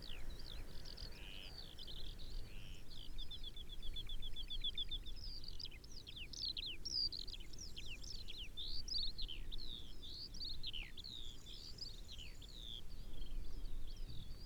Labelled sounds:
Eurasian Skylark (Alauda arvensis)
- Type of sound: song